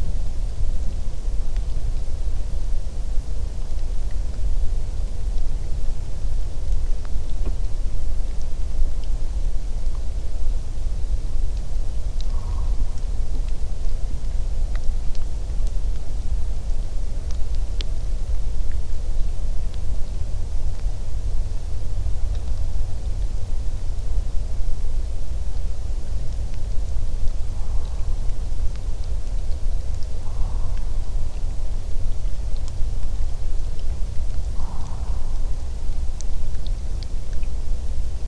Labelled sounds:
Eurasian Eagle-Owl (Bubo bubo)